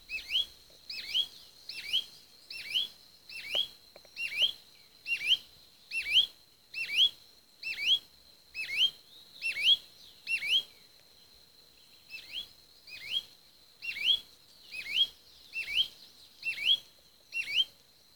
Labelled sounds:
Green-backed Becard (Pachyramphus viridis)
- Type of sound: song
- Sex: male
- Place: Poções, Bahia, Brazil
- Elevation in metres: 1000
- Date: 2016-10-26 05:30